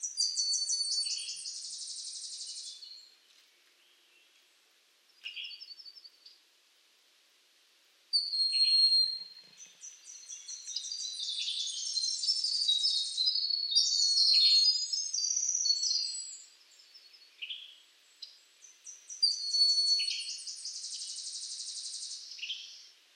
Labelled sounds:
Winter Wren (Troglodytes hiemalis)
- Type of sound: song